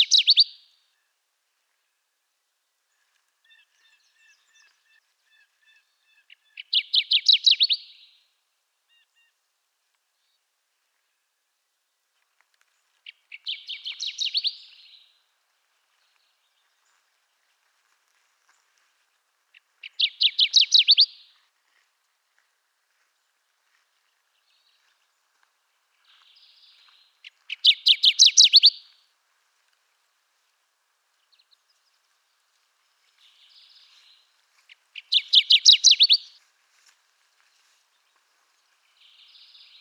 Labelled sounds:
Kirtland's Warbler (Setophaga kirtlandii)
- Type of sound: song